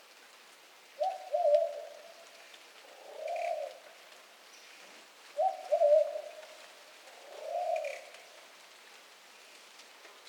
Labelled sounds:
Plumbeous Pigeon (Patagioenas plumbea)